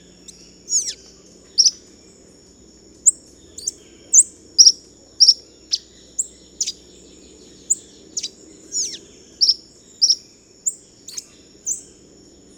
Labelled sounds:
Scaly-breasted Hummingbird (Phaeochroa cuvierii)
- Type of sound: song